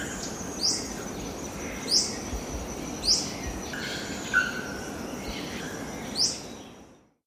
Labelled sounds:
Salvadori's Antwren (Myrmotherula minor)
- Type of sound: call
- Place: Reserva Ecológica de Guapi Açu (REGUA), RJ, Brazil
- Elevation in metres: 30
- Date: 2015-10-13 07:30
- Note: Bird calling while moving with a mixed flock. Humid foothill forest. 2-3 birds present at lower-mid level, but not seen which one was calling, nor was the sex determined